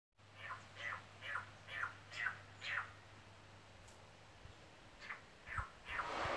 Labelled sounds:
Eastern Whipbird (Psophodes olivaceus)
- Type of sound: foraging
- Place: Telegraph Point, Port Macquarie-Hastings Council, New South Wales, Australia
- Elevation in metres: 50
- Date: 2018-03-24 12:56